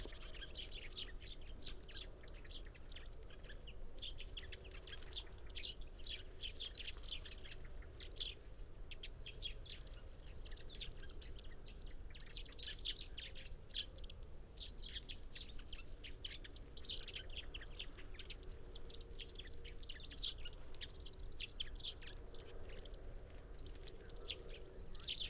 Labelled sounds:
Eurasian Tree Sparrow (Passer montanus)
- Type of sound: call
- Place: Ryedale District, (near West Lutton), North Yorkshire, England, United Kingdom
- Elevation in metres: 100
- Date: 2019-12-01 08:50